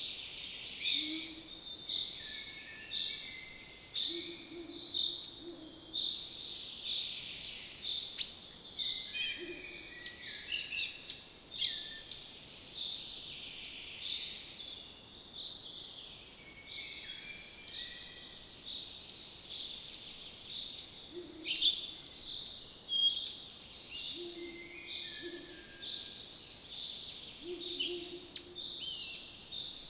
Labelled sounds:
Collared Flycatcher (Ficedula albicollis)